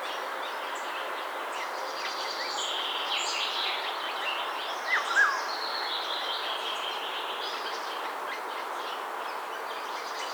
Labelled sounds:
Eurasian Golden Oriole (Oriolus oriolus)